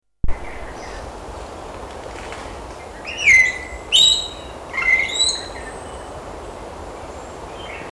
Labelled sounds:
Tongan Megapode (Megapodius pritchardii)
- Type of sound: duet, song
- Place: Tonga Hikutemotu, Niuafo'ou Island, Tonga
- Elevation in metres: 40
- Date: 2010-09-28